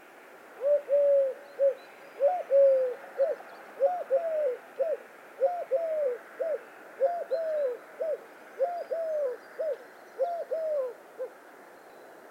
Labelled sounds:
Eurasian Collared Dove (Streptopelia decaocto)
- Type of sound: song
- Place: IJsselstein, IJsselstein, Utrecht, Netherlands
- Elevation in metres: 0
- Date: 2020-03-28 07:37
- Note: Same bird as XC539218